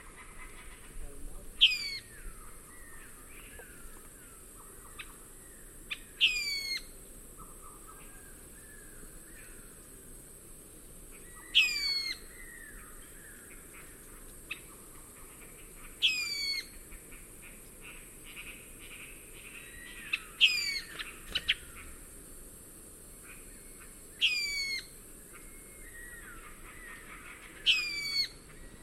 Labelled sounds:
Malagasy Bulbul (Hypsipetes madagascariensis)
- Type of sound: call
- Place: Tsingy de Bemaraha, Madagascar
- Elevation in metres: 340
- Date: 2017-11-02 09:30